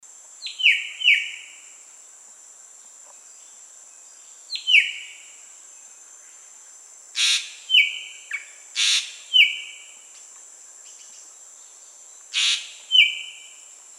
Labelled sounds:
Hair-crested Drongo (Dicrurus hottentottus)
- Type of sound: song
- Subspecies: viridinitens
- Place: North Siberut, Kepulauan Mentawai, West Sumatra, Indonesia
- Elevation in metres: 50
- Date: 2019-08-26 09:51